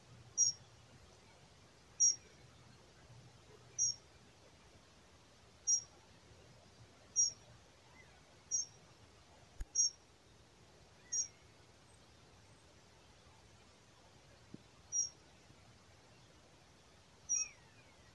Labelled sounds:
Dunnock (Prunella modularis)
- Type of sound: call
- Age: adult
- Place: Zoljani, Općina Oprisavci, Brodsko-posavska županija, Croatia
- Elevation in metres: 80
- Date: 2020-12-04 08:00